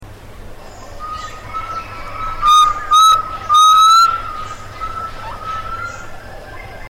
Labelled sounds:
Undulated Tinamou (Crypturellus undulatus)
- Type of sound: song
- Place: Goiânia, Goiás., Brazil
- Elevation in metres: 690
- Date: 2009-08-24 18:20
- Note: Setor Samambaia, área de mata-seca com edificações entre arvores